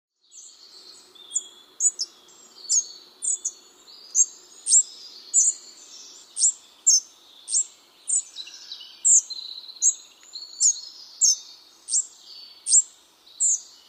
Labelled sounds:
Spotted Flycatcher (Muscicapa striata)
- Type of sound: song
- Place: Haacht, Vlaams-Brabant, Vlaanderen, Belgium
- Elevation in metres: 10
- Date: 2021-05-16 06:00